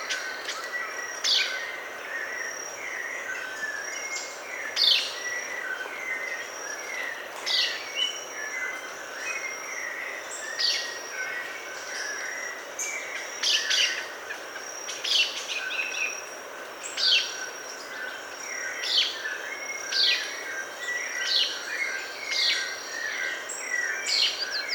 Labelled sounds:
Black-capped Foliage-gleaner (Philydor atricapillus)
- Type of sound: call